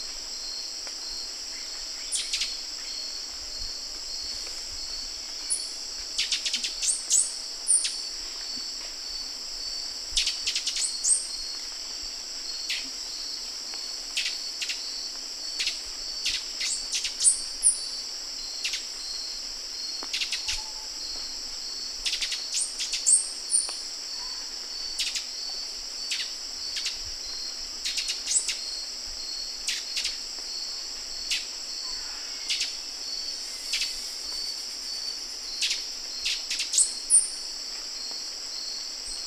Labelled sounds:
Fulvous-crested Tanager (Tachyphonus surinamus)